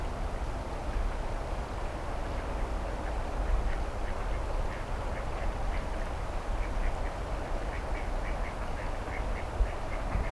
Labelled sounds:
Mallard (Anas platyrhynchos)
- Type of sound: call
- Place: Valley Forge National Historical Park, Montgomery County, Pennsylvania, United States
- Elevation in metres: 60
- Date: 2017-01-16 14:30